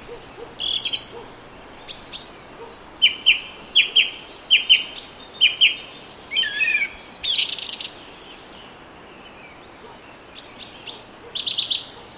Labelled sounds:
Song Thrush (Turdus philomelos)
- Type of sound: song